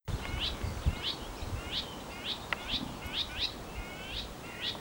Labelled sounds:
Common Whitethroat (Curruca communis)
- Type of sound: alarm call
- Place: Osterholz (near Ritterhude), Niedersachsen, Germany
- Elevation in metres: 0
- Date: 2020-06-15 10:00